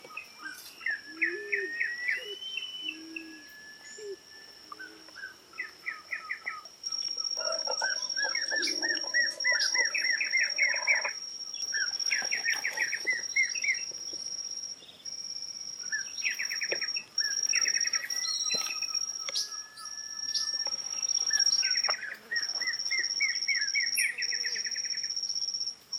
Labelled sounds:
Blackish Antbird (Cercomacroides nigrescens)
- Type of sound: song
- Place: Sinop, Cascalheiras - Mato Grosso, Brazil
- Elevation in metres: 340
- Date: 2022-09-22 7:43
- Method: in the hand